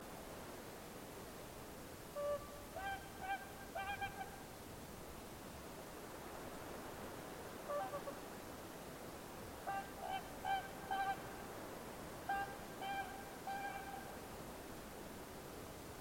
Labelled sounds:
Whooper Swan (Cygnus cygnus)
- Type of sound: call
- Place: Baganuur, Ulaanbaatar, Mongolia
- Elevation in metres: 1300
- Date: 2017-05-30 18:00